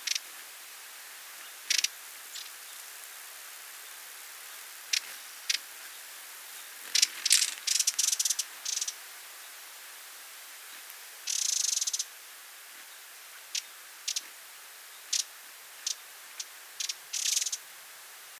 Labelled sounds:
Broad-billed Hummingbird (Cynanthus latirostris)
- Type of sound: call